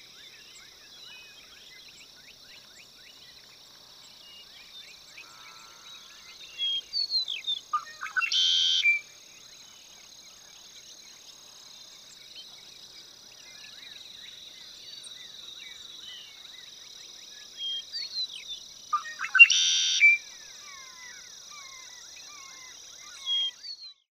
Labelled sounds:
Red-winged Blackbird (Agelaius phoeniceus)